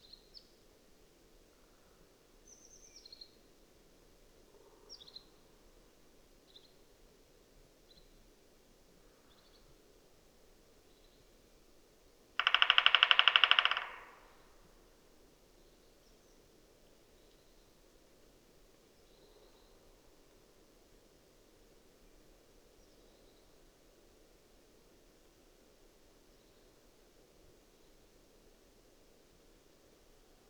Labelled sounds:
Eurasian Three-toed Woodpecker (Picoides tridactylus)
- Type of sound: drumming